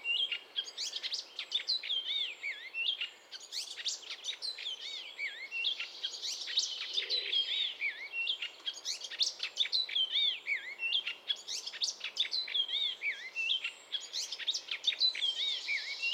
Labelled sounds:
Icterine Warbler (Hippolais icterina)